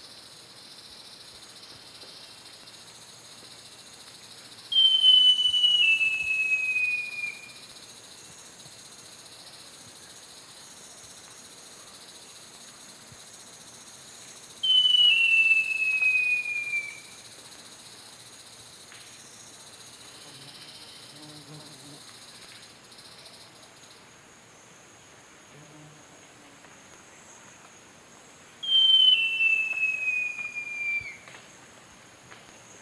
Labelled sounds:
Great Jacamar (Jacamerops aureus)